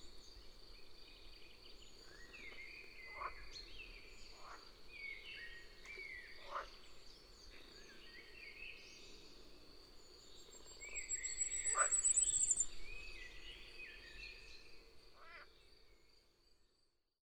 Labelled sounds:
Common Firecrest (Regulus ignicapilla)